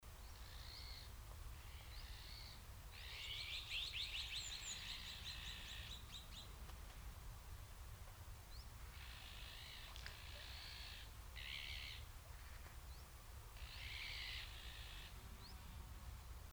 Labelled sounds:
Iberian Magpie (Cyanopica cooki)
- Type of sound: alarm call
- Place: río jándula, sierra de andújar, jaén, andalucía, Spain
- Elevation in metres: 240
- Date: 2017-11-23
- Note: gritos de alarma de un grupo al sobrevolar un águila imperial. El hábitat consiste en bosque mixto de pinos y encinas con matorral mediterráneo a la orilla de un río caudaloso